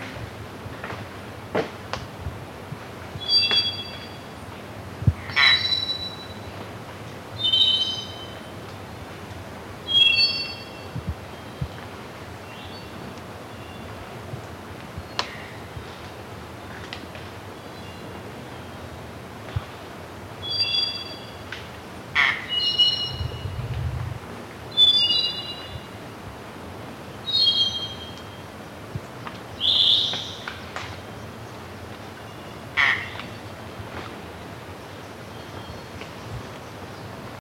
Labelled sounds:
Golden-winged Manakin (Masius chrysopterus)